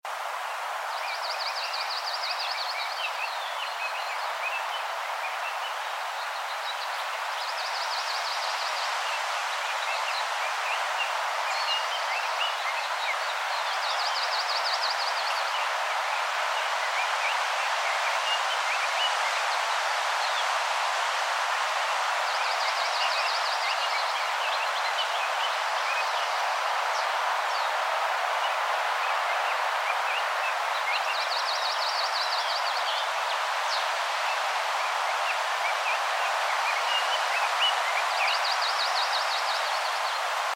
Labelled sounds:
Oahu Amakihi (Chlorodrepanis flava)
- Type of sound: song
- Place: Aiea RIdge O'ahu Hawaii, United States
- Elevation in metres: 450
- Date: 2010-06-08 12:00
- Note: I cut some of the hiss (wind noise) out of this recording with a filter (<700Hz)